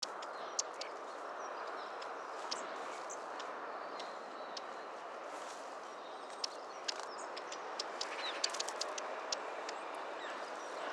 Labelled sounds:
Long-tailed Tit (Aegithalos caudatus)
- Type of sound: call
- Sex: female, male
- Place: Paris, Arrondissement de Paris, Île-de-France, France
- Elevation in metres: 50
- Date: 2020-03-07 09:00
- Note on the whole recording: couple calls at the nest